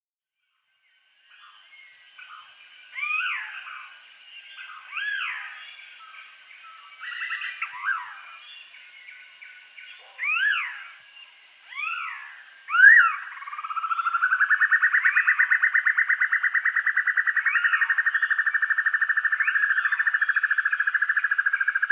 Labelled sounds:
Banded Broadbill (Eurylaimus javanicus)
- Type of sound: call, song
- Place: Tahan river trail. Taman Negara, Pahang, Malaysia
- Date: 2014-06-04 08:00